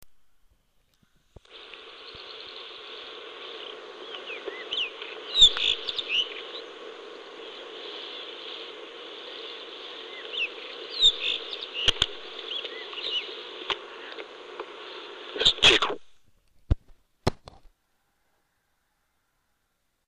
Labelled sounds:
Cape Rock Thrush (Monticola rupestris)
- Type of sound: song
- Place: Witmos, Eastern Cape, South Africa
- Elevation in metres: 773
- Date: 2011-03-11